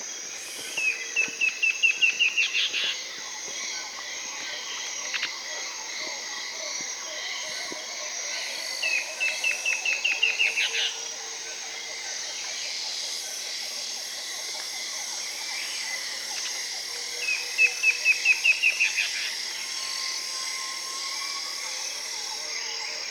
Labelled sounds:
Spix's Warbling Antbird (Hypocnemis striata)
- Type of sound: song